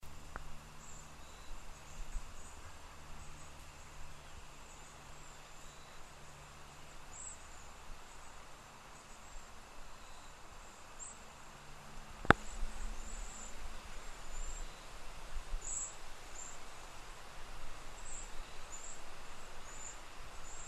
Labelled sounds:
Cedar Waxwing (Bombycilla cedrorum)
- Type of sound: call
- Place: Relative's yard, Briarcliff Manor, New York, United States
- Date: 2012-08-22 14:30